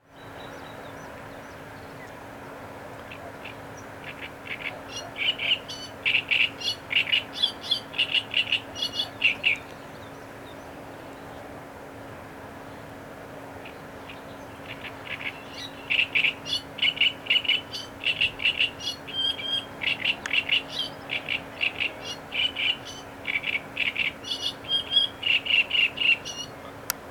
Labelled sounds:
Great Reed Warbler (Acrocephalus arundinaceus)
- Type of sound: song
- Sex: male
- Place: Volodymyrivka, Volnovas'kyi district, Donets'ka oblast, Ukraine
- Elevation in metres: 180
- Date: 2019-06-27 11:00